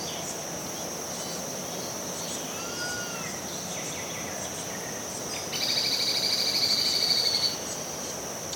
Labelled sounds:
Checkered Woodpecker (Veniliornis mixtus)
- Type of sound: song
- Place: Victoria, Entre Ríos, Argentina
- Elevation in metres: 10
- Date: 2017-11-29 09:30